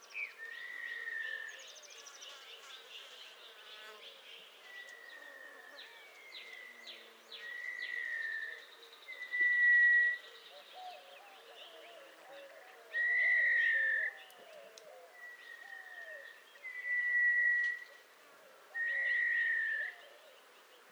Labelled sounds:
Montezuma Quail (Cyrtonyx montezumae)
- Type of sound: duet